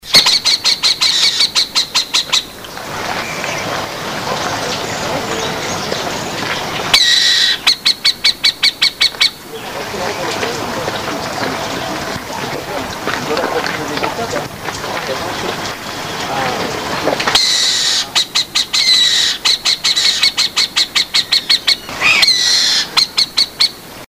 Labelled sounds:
Burrowing Owl (Athene cunicularia)
- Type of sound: song
- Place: Reserva Ecológica Costanera Sur, Buenos Aires, Argentina
- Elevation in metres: 0
- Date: 2008-02-10
- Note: Dos aves en cautiverio